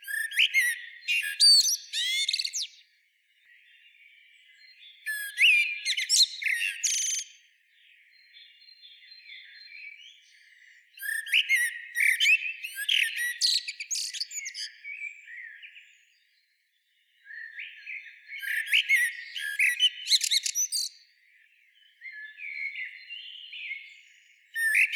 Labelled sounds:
Common Blackbird (Turdus merula)
- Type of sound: song